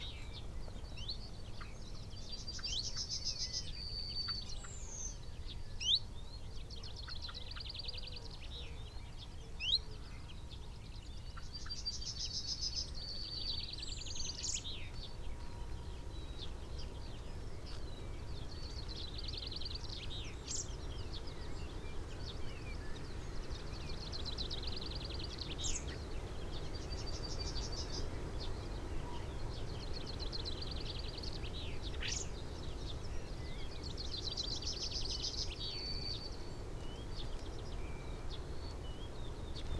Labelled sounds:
Common Chiffchaff (Phylloscopus collybita)
- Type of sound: call, song
- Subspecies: collybita
- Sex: female, male
- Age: adult
- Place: Ryedale District (near Helperthorpe), North Yorkshire, England, United Kingdom
- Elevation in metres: 80
- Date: 2022-06-04 06:38
- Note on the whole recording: Chiffchaff call ... xlr SASS on tripod to Zoom H5 ... unattended time edited from extended recording ... background noise ... female visiting nest with food ... male singing from tree opposite nest